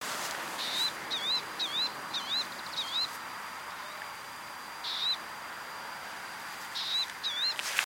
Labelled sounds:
Palestine Sunbird (Cinnyris osea)
- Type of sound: call
- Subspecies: osea
- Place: Yotvata, Israel
- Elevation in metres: 70
- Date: 2017-02-22 12:00